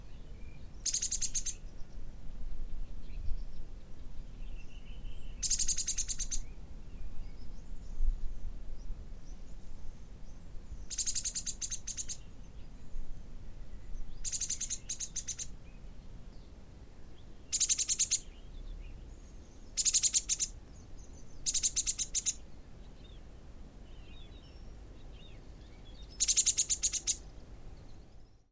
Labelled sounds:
Song Thrush (Turdus philomelos)
- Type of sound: call
- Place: Inishbofin, County Galway, Ireland
- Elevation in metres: 30
- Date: 2015-04-05 16:30
- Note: Alarm calls from a Song Thrush. Song Thrush expresses agitation in three vocalisations. First, a 'tix' call (XC202019) that is high-pitched and easily missed; second, a short series - usually from one to three notes - of 'chuk' notes (XC345585); third - this recording - a chatter that is similar to but 'more dry' and higher-pitched than the equivalent chatter made by Blackbird